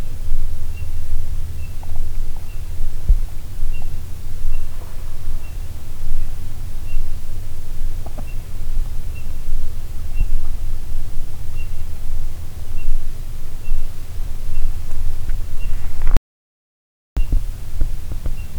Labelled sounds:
Townsend's Solitaire (Myadestes townsendi)